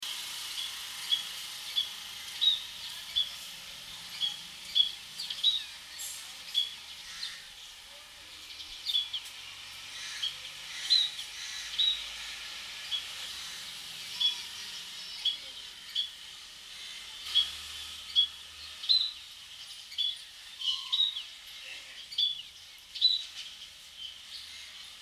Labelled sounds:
Scaly-breasted Munia (Lonchura punctulata)
- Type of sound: call, song
- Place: New Vadde, Vasco da Gama, South Goa, Goa, India
- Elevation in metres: 30
- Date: 2016-08-27 11:00